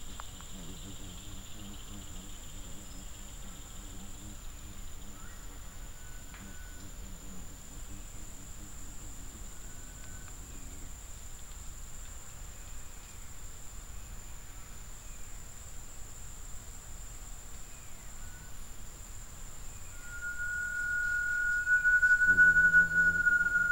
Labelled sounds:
Brazilian Tinamou (Crypturellus strigulosus)
- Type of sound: song